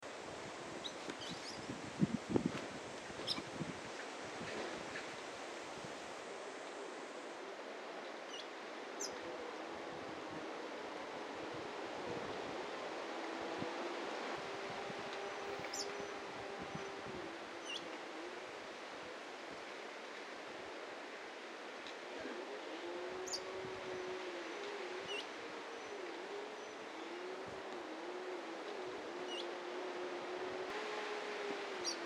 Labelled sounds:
Rufous-winged Tanager (Tangara lavinia)
- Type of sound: call
- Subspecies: dalmasi
- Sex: female
- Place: Altos del Torreon, Altos de Cerro Azul, Panama
- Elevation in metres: 800
- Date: 2019-02-01 11:00
- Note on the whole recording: Female has come into fruiting tree, summoned by male (previous recording)